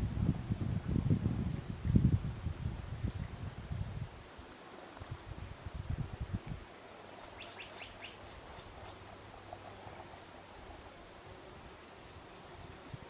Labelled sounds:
Tit-like Dacnis (Xenodacnis parina)